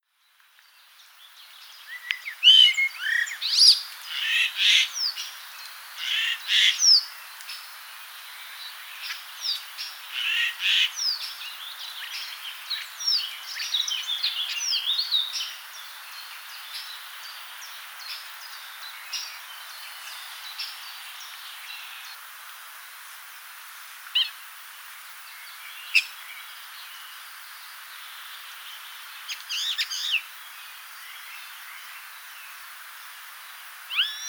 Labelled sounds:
Common Starling (Sturnus vulgaris)
- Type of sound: mimmicry, song
- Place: Arnhem, Arnhem, Gelderland, Netherlands
- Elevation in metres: 90
- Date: 2019-05-27 05:32
- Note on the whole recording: imitating the following species: Common Tern Barn Swallow Blackbird Oriole-call Great Spotted Woodpecker